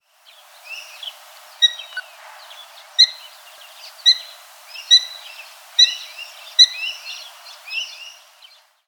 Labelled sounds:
Ovambo Sparrowhawk (Accipiter ovampensis)
- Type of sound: call
- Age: adult
- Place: City of Matlosana (near Reebokfontein Wes), Southern DC, North West, South Africa
- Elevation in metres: 1400
- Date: 2021-01-10 14:30
- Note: Short sound from adult and younger bird with softer, longer sounds in background